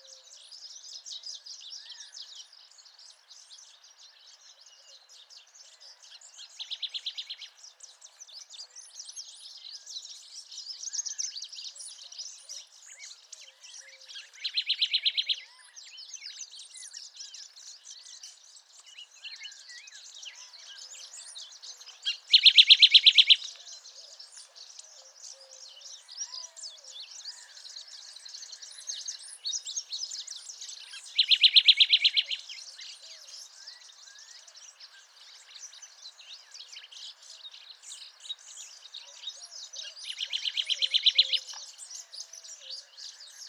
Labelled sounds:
Canyon Towhee (Melozone fusca)
- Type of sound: song